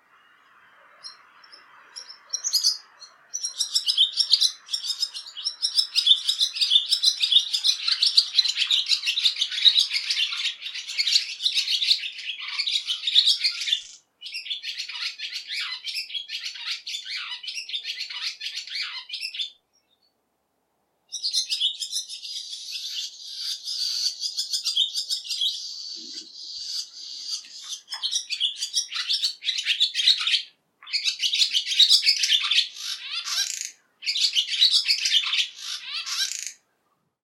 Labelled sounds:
Barn Swallow (Hirundo rustica)
- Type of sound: song